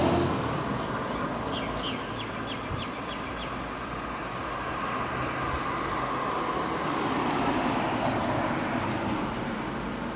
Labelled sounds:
Common Myna (Acridotheres tristis)